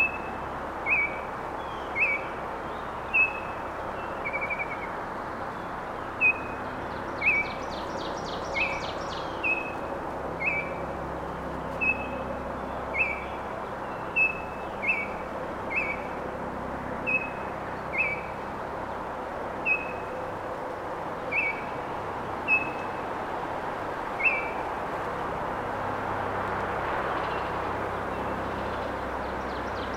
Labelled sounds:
Baltimore Oriole (Icterus galbula)
- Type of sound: song